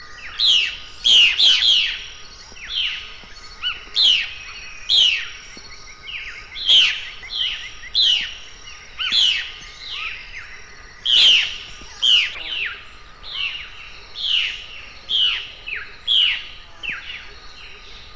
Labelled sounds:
Violaceous Jay (Cyanocorax violaceus)
- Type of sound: call
- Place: Lower Rio Caura area, Bolivar 50 -, Venezuela
- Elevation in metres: 100
- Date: 1997-03-24 06:00